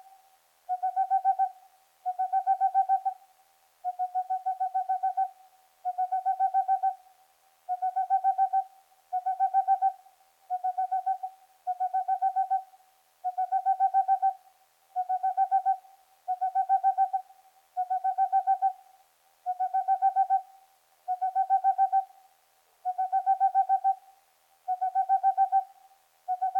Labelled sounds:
Boreal Owl (Aegolius funereus)
- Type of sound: song